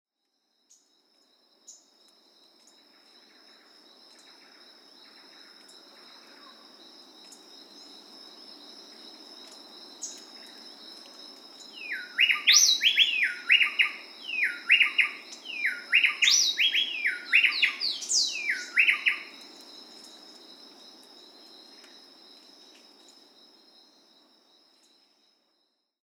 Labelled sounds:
Moustached Wren (Pheugopedius genibarbis)
- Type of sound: song
- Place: Santa Cruz de la Sierra, Provincia de Andrés Ibáñez, Departamento de Santa Cruz, Bolivia
- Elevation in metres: 405
- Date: 2018-03-31 05:30